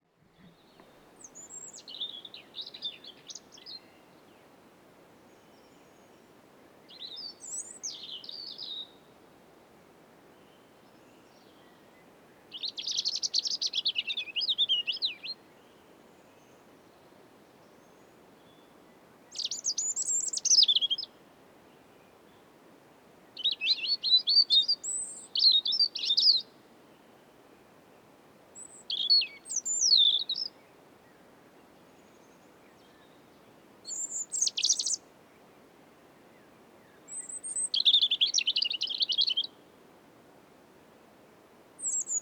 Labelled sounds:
European Robin (Erithacus rubecula)
- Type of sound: song
- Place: Karjatnurme, Tõrva Rural Municipality, Valga maakond, Estonia
- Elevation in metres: 100
- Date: 2023-04-06 08:30